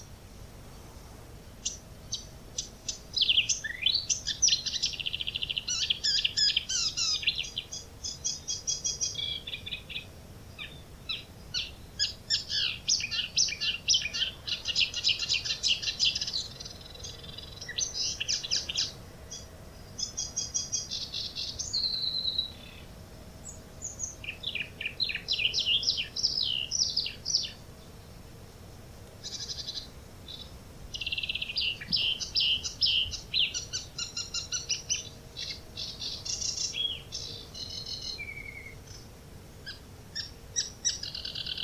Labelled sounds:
Marsh Warbler (Acrocephalus palustris)
- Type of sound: song